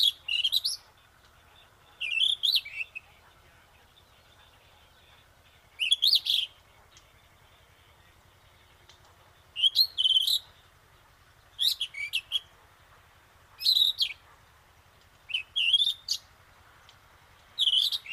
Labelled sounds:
Rufous-tailed Scrub Robin (Cercotrichas galactotes)
- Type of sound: song